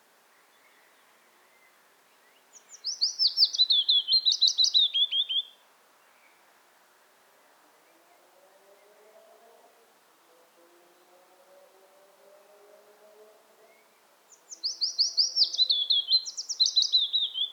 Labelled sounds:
Willow Warbler (Phylloscopus trochilus)
- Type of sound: song
- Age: adult
- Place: Gmina Stary Sącz (near Gołkowice Dolne), nowosądecki, Małopolskie, Poland
- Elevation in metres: 320
- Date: 2022-04-22 07:00